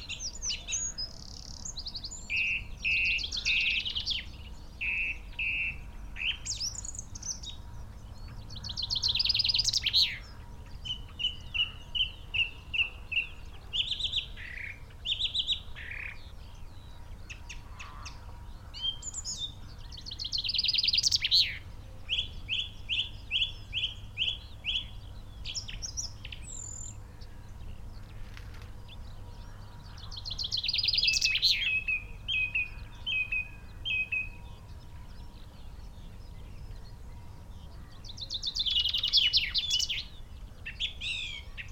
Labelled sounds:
Common Chaffinch (Fringilla coelebs)